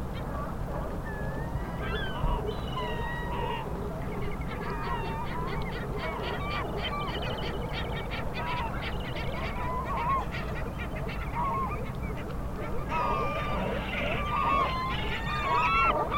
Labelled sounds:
Glaucous-winged Gull (Larus glaucescens)
- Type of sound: call